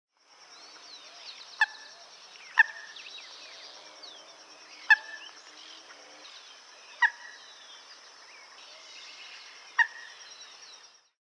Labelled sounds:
Common Gallinule (Gallinula galeata)